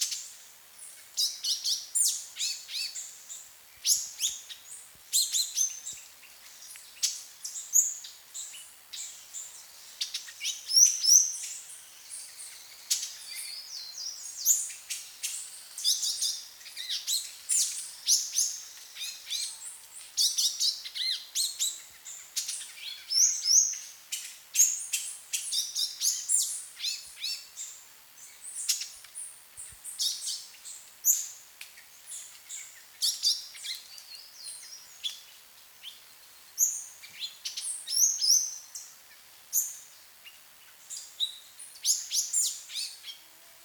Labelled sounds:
Black-goggled Tanager (Trichothraupis melanops)
- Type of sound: song